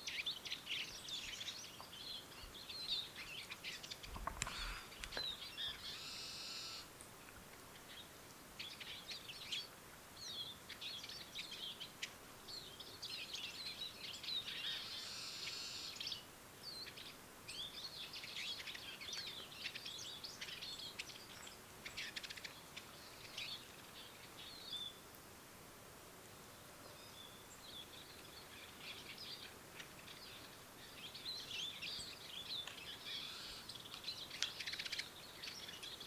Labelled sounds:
Eurasian Siskin (Spinus spinus)
- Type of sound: call